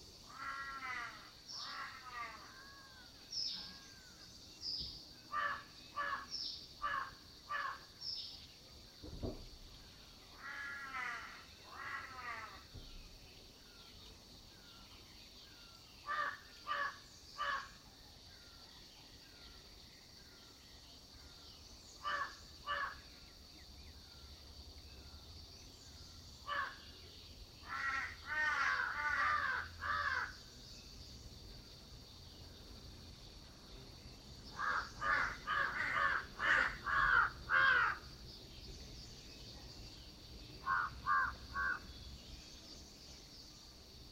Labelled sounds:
Large-billed Crow (Corvus macrorhynchos)
- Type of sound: call